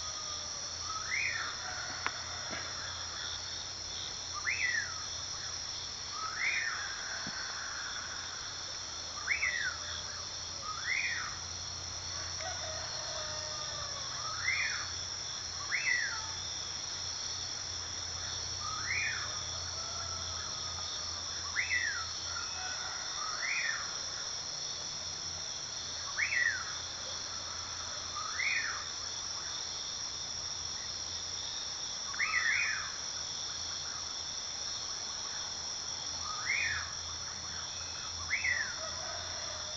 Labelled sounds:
Pauraque (Nyctidromus albicollis)
- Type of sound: song